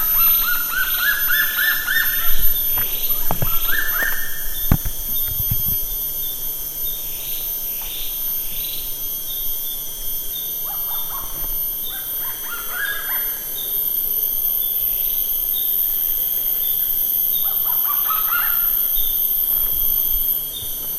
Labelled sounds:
Bushy-crested Hornbill (Anorrhinus galeritus)
- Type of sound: call
- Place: Temburong Forest, Brunei
- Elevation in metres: 50
- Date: 2019-03-28 09:00